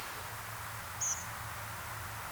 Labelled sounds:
Tree Pipit (Anthus trivialis)
- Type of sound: flight call
- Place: Gemeinde Schlins (near Schlins), Feldkirch, Vorarlberg, Austria
- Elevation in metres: 480
- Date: 2021-09-05 10:00
- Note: ZOOM H4n Pro, open field, "DayMig"